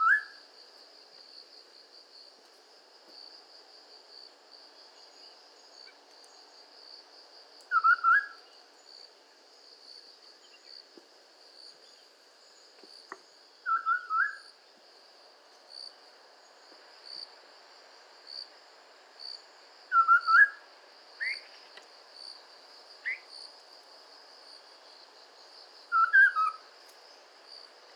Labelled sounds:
Streak-breasted Scimitar Babbler (Pomatorhinus ruficollis)
- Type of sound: song